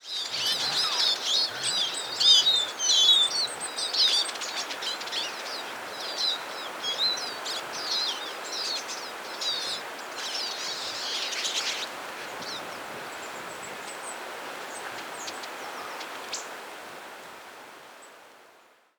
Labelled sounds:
Eurasian Siskin (Spinus spinus)
- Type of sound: call, excitement call, flight call
- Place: Kallvik, Helsinki, Uusimaa, Finland
- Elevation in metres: 0
- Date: 2021-10-08 08:20